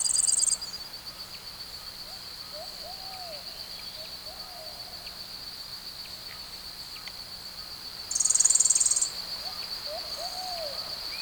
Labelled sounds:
Yellow-faced Grassquit (Tiaris olivaceus)
- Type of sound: song